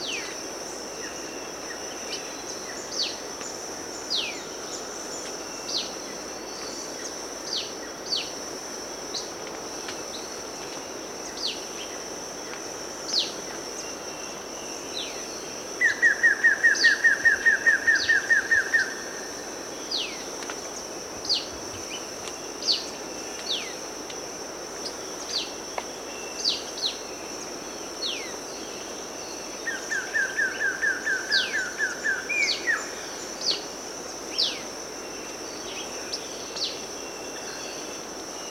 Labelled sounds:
Scarlet-rumped Cacique (Cacicus microrhynchus)
- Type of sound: song